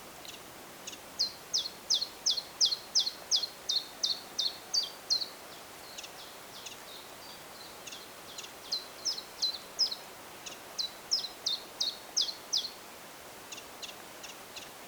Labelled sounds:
Common Chiffchaff (Phylloscopus collybita)
- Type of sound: song